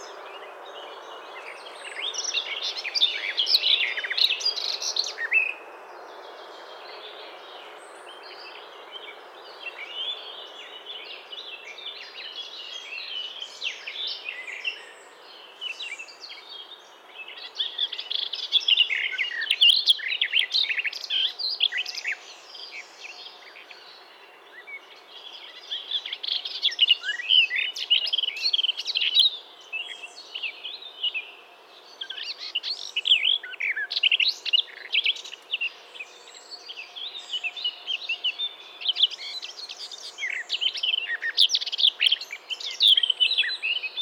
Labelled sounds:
Garden Warbler (Sylvia borin)
- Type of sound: song